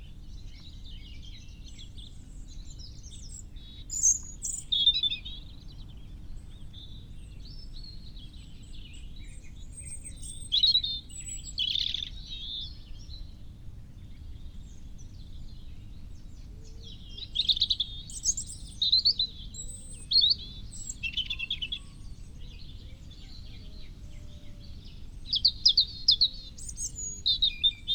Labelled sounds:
European Robin (Erithacus rubecula)
- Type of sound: song